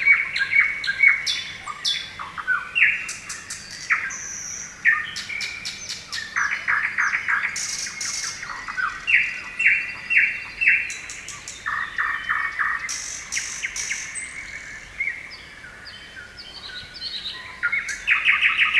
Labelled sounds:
Thrush Nightingale (Luscinia luscinia)
- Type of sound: song